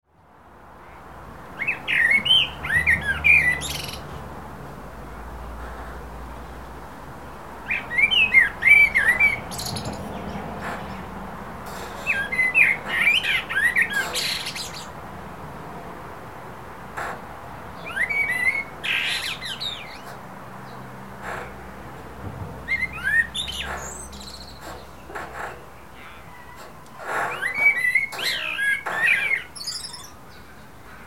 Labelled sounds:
Common Blackbird (Turdus merula)
- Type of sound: song
- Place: Elizabeth St/Merri Creek, Coburg, Melbourne, Australia
- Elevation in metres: 40
- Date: 2017-10-07 18:00
- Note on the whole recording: This field recording is unedited and unmodified apart from fade in/fade out. It was made in my back garden, close to the Merri Creek in Coburg, a northern suburb of Melbourne, Australia. There is a pair of blackbirds that live in or around my garden all year, but the bird's song is only heard in spring. This song was at dusk. The bird often sings in my neighbours' liquid amber tree. Presumably male, but I am particularly interested how little research has been done on female birdsong